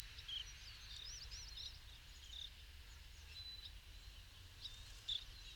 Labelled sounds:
Baird's Sandpiper (Calidris bairdii)
- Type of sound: flight call
- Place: Iztapalapa (near Ciudad de México), Ciudad de México, Mexico
- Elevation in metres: 2200
- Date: 2020-09-07 09:00